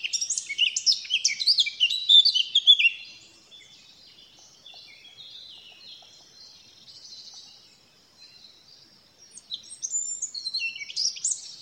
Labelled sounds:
Eurasian Blackcap (Sylvia atricapilla)